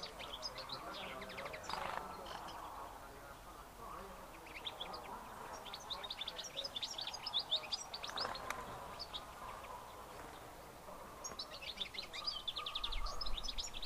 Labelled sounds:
European Goldfinch (Carduelis carduelis)